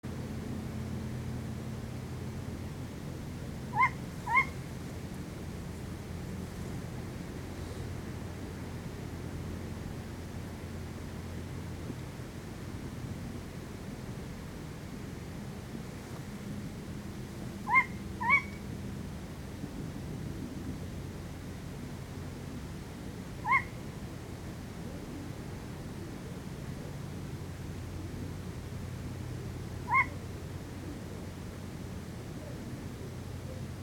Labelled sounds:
Tawny Owl (Strix aluco)
- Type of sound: call
- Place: Novinskiy, Kamyzyaksky District, Astrakhanskaya oblast', Russian Federation
- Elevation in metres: -30
- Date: 2021-09-27 22:30